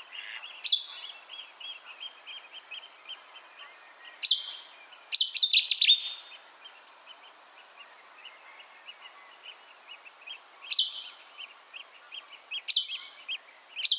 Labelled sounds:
Cetti's Warbler (Cettia cetti)
- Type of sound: song